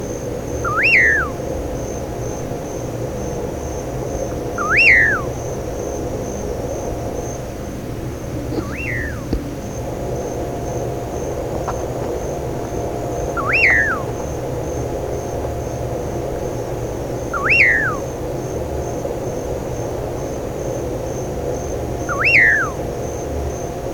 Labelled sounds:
Pauraque (Nyctidromus albicollis)
- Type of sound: song
- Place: Quintana Roo, Coba Ruins, Mexico
- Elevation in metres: 20
- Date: 1990-10-17